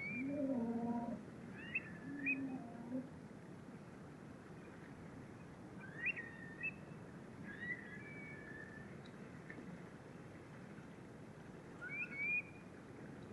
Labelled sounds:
Eurasian Curlew (Numenius arquata)
- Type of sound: nocturnal flight call